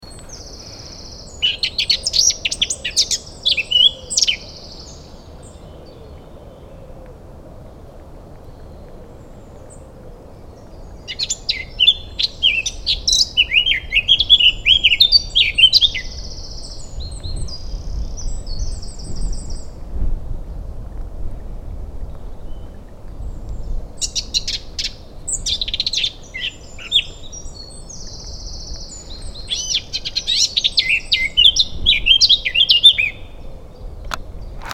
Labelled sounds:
Eurasian Blackcap (Sylvia atricapilla)
- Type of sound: song
- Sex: male
- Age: adult
- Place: Texel - Staatsbossen - De Tureluur, Netherlands
- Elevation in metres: 0
- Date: 2021-05-07 08:00